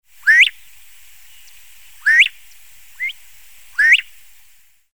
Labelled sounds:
Elegant Crested Tinamou (Eudromia elegans)
- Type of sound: song
- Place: Piedra Parada, Chubut, Argentina
- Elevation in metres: 450
- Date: 1999-07-09